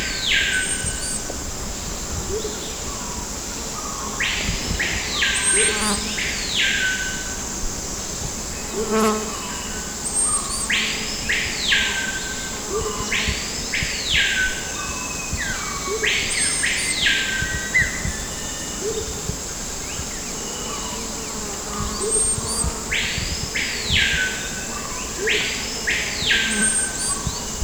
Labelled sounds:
White-bellied Dacnis (Dacnis albiventris)
- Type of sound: song
- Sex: male
- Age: adult
- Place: San Lorenzo, Loreto, Peru
- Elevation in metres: 160
- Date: 2022-11-06 07:00